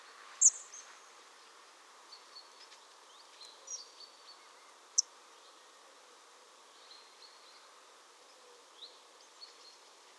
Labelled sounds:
Spotted Flycatcher (Muscicapa striata)
- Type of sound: "Hawfinch-like", "tek", flight call
- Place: Rochefort-en-Yvelines, Yvelines, Île-de-France, France
- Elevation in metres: 110
- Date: 2020-08-08 06:00
- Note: Bird seen in flight